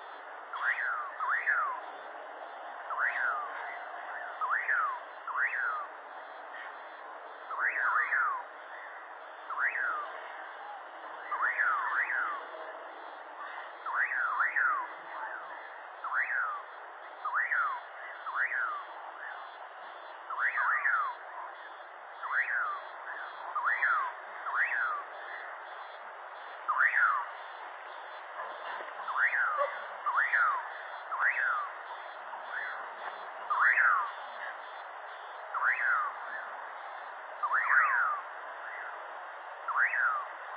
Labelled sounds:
Pauraque (Nyctidromus albicollis)
- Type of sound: song